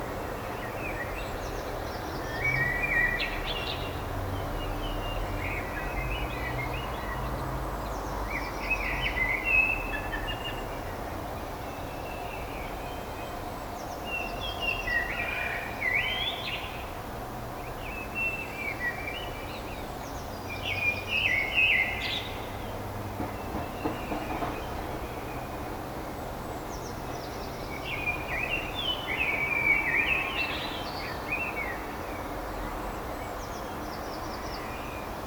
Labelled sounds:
Common Blackbird (Turdus merula)
- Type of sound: song
- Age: adult
- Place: Rda. Sant Ramon - Miquel (near Sant Boi de Llobregat), Barcelona, Catalunya, Spain
- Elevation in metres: 30
- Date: 2020-04-08 06:00
- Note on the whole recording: Grabación obtenida mediante la técnica de NocMig, con una grabadora Olympus LS-P4. Zona ajardinada de población mediana. De fondo se puede escuchar cantar al Herrerillo